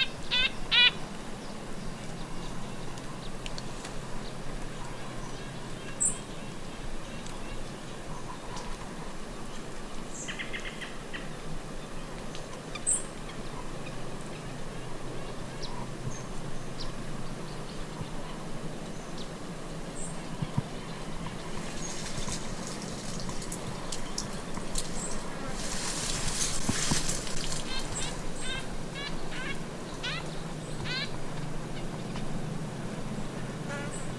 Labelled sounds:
Red-breasted Nuthatch (Sitta canadensis)